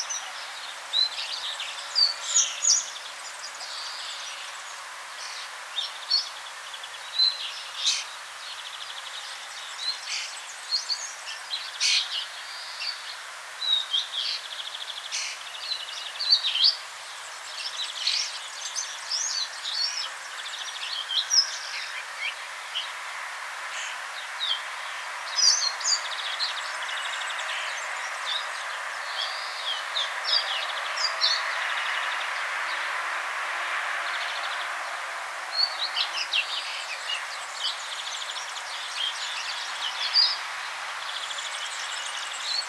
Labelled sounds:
Common Redstart (Phoenicurus phoenicurus)
- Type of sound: song